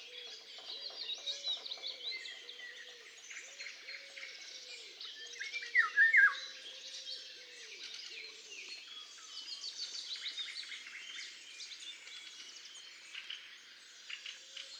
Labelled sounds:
Eurasian Golden Oriole (Oriolus oriolus)
- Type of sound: song